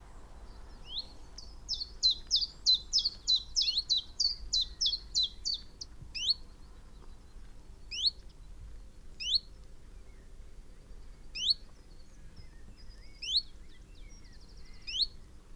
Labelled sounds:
Common Chiffchaff (Phylloscopus collybita)
- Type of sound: call, song
- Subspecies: collybita
- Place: Ryedale District (near Helperthorpe), North Yorkshire, England, United Kingdom
- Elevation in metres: 80
- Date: 2022-07-17 06:31